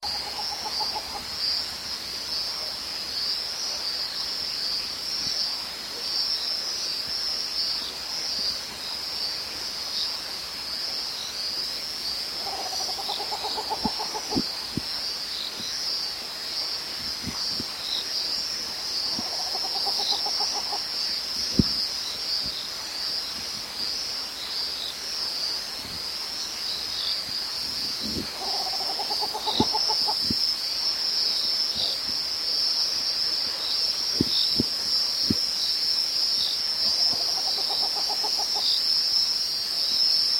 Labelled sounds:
Pacific Screech Owl (Megascops cooperi)
- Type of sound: call
- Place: Hato Nuevo, Chinandega, Nicaragua
- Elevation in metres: 20
- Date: 2015-05-28 21:30